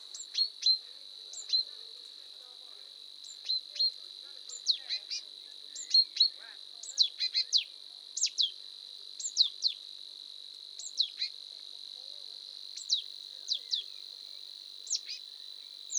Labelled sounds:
Marsh Warbler (Acrocephalus palustris)
- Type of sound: mimicry/imitation, nice medley of Tits imiation, song
- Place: Gif-sur-Yvette, Essonne, Île-de-France, France
- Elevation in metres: 70
- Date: 2020-06-25 21:30